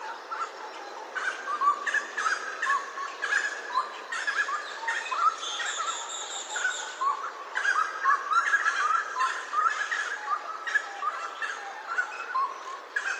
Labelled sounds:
Grey-cowled Wood Rail (Aramides cajaneus)
- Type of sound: song